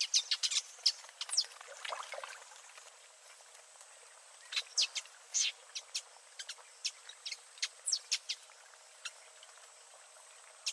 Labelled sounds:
Black-headed Weaver (Ploceus melanocephalus)